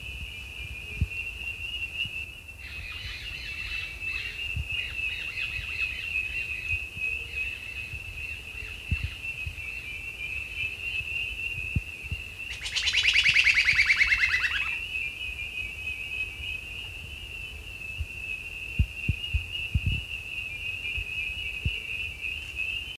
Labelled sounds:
Black-banded Woodcreeper (Dendrocolaptes picumnus)
- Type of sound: song